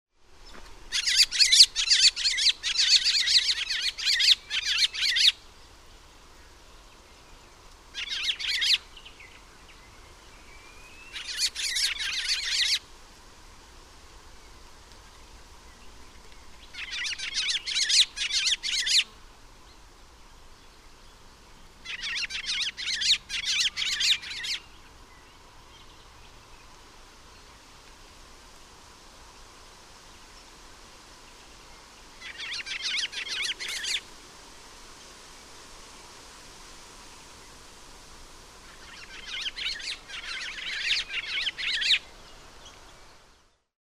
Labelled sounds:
White-bellied Cuckooshrike (Coracina papuensis)
- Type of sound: call
- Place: Railway Dam, Victoria, Australia
- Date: 2023-10-14 15:00